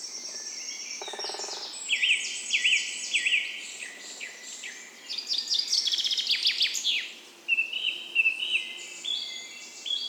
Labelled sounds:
Common Chaffinch (Fringilla coelebs)
- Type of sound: song